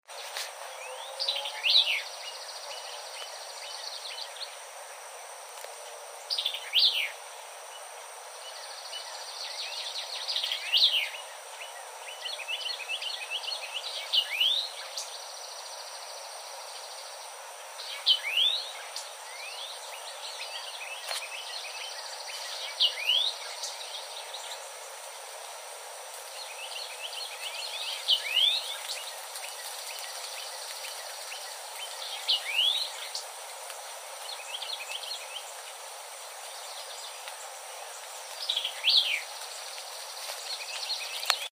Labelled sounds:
White-eyed Vireo (Vireo griseus)
- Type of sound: song
- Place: Dover, Kent County, Delaware, United States
- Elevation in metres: 10
- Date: 2016-07-09 06:30
- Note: Bird singing in a brushy patch near the edge of the woods. Fairly low to the ground. Close, but not seen. Weather warm (75 degrees Fahrenheit), and quite humid. Filtered and amplified